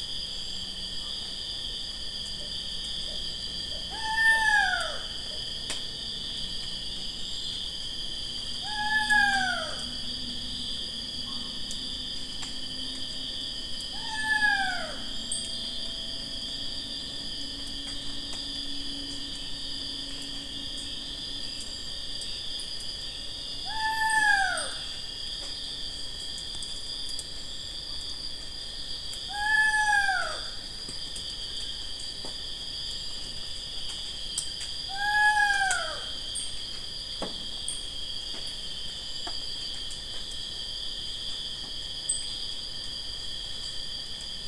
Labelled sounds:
Mottled Owl (Strix virgata)